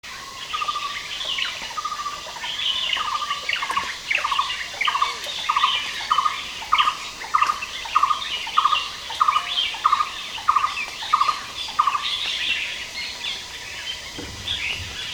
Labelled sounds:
Blue-throated Barbet (Psilopogon asiaticus)
- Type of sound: song
- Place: Tatkon, Yamethin, Naypyidaw Union Territory, Myanmar
- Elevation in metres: 750
- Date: 2015-10-19 08:30